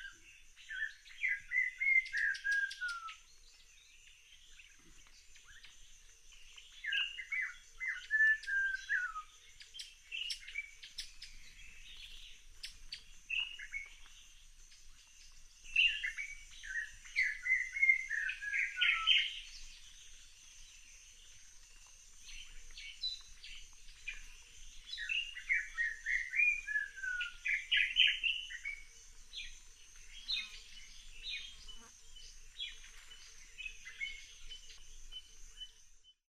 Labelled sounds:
Grey-headed Bristlebill (Bleda canicapillus)
- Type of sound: song